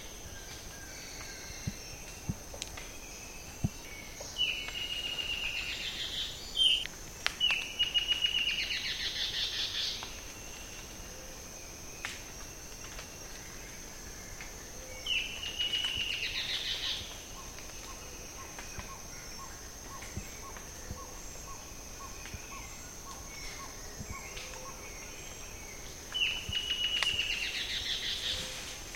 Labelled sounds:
Spix's Warbling Antbird (Hypocnemis striata)
- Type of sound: song